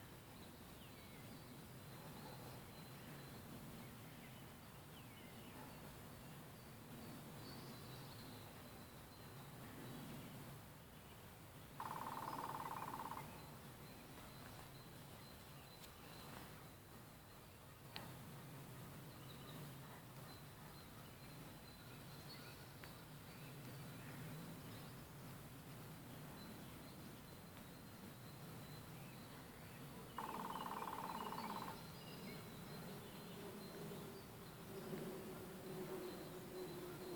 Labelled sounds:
Grey-headed Woodpecker (Picus canus)
- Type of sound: drumming